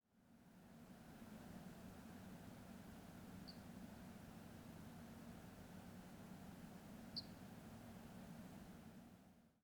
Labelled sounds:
Ortolan Bunting (Emberiza hortulana)
- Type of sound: call, nocturnal flight call
- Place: Tychy Hetmańska (near Tychy), Tychy, śląskie, Poland
- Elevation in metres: 260
- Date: 2021-09-12 03:04